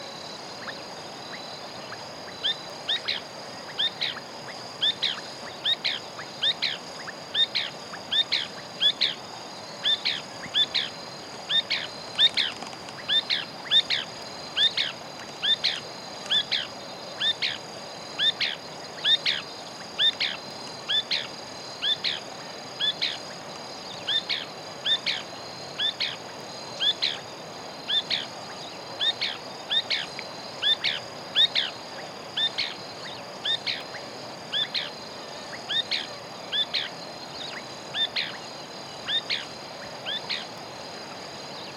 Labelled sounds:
Pale-breasted Spinetail (Synallaxis albescens)
- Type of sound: song
- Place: Gran Sabana northern side, Bolivar 1100 -, Venezuela
- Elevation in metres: 1300
- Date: 2002-07-29 05:30